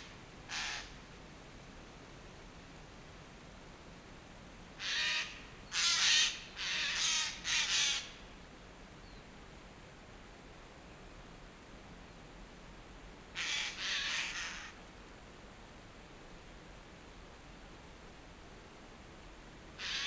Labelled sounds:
Eurasian Jay (Garrulus glandarius)
- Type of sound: alarm call